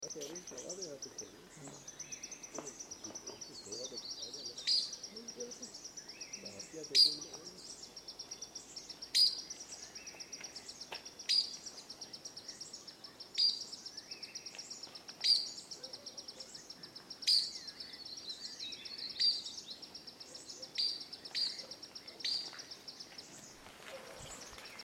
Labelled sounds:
Green-tailed Sunbird (Aethopyga nipalensis)
- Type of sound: call
- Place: Pangolakha WLS, East Sikkim, Sikkim, India
- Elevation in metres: 2500
- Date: 2019-04-29 08:12